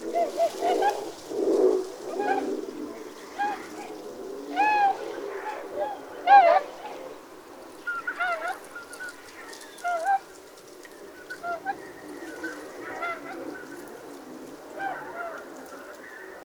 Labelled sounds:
Tundra Swan (Cygnus columbianus)
- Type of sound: call
- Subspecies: bewickii
- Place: Abbenseth, Niedersachsen, Germany
- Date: 2017-02-18